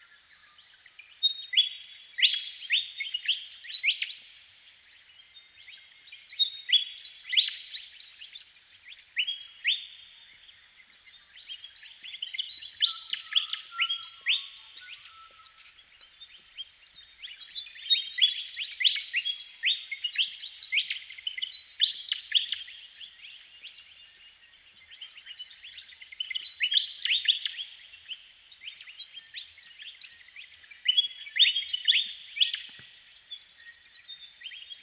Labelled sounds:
Willie Wagtail (Rhipidura leucophrys)
- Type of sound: song